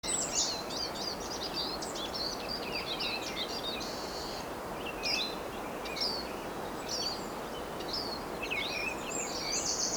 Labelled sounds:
Eurasian Siskin (Spinus spinus)
- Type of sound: song
- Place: El'brus, Elbrussky District, Kabardino-Balkarian Republic, Russian Federation
- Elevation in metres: 2500
- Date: 2024-04-20 07:00